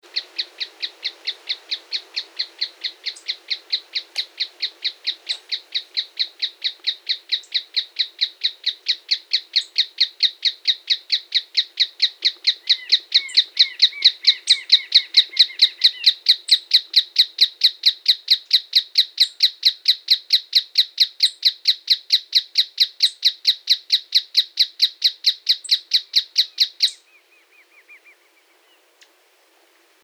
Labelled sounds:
Mouse-colored Tapaculo (Scytalopus speluncae)
- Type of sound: song
- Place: Parna Caparaó, Alto Caparaó, Minas Gerais, Brazil
- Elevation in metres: 2150
- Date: 2012-10-04 17:00
- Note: Spontaneous song. Next to Casa Queimada Shelter